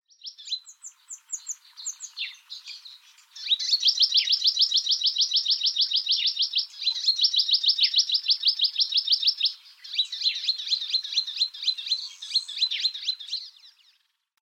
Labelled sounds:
White-bellied Sunbird (Cinnyris talatala)
- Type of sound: song
- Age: adult
- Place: Ditsobotla Local Municipality (near Dupperspos), Southern DC, North West, South Africa
- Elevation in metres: 1500
- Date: 2021-10-23 07:30
- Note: Calling from area of scattered thorn trees. Wind noise reduced